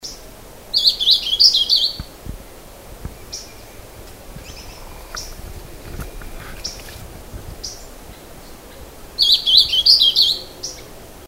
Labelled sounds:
Blackish-blue Seedeater (Amaurospiza moesta)
- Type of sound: song
- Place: Estacao Ecologica de Angatuba, Sao Paulo State, Brazil
- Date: 2001-06-17